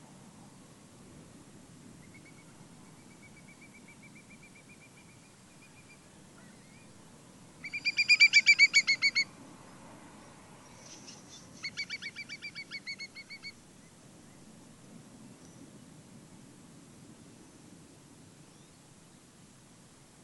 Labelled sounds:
Eurasian Whimbrel (Numenius phaeopus)
- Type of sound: nocturnal flight call
- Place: Coddstown, Wexford, County Wexford, Ireland
- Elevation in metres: 0
- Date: 2022-04-28 00:00